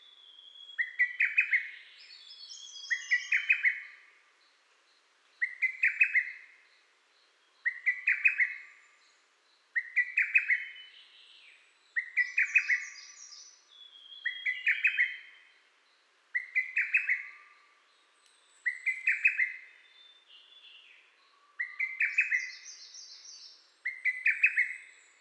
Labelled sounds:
Lesser Cuckoo (Cuculus poliocephalus)
- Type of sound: song